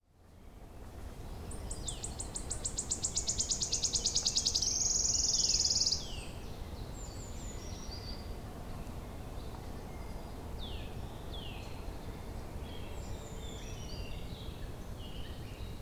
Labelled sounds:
Wood Warbler (Phylloscopus sibilatrix)
- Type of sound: song
- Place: Naturpark Stromberg-Heuchelberg, Baden-Württemberg, Germany
- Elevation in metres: 360
- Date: 2018-04-20 14:04
- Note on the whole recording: Descending piping notes at 0:58 and 3:36. Deciduous forest